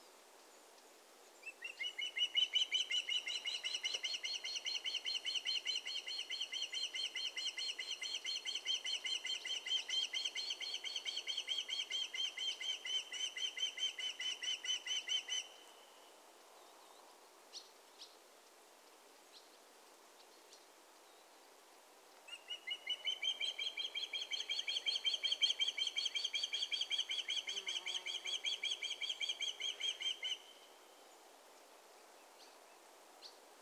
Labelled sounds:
Western Osprey (Pandion haliaetus)
- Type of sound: call
- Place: Great Britain (near Bellanoch), Argyll and Bute Council, Scotland, United Kingdom
- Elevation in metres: 50
- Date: 2021-08-16 18:30